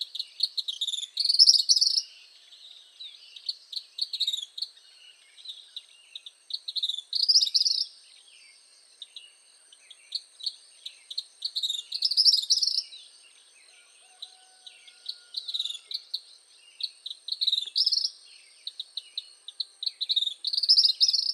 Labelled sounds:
Tropical Kingbird (Tyrannus melancholicus)
- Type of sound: dawn song